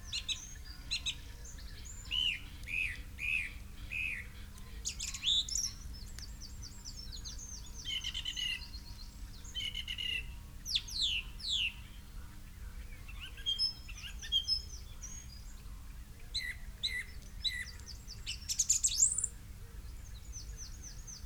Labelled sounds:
Song Thrush (Turdus philomelos)
- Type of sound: song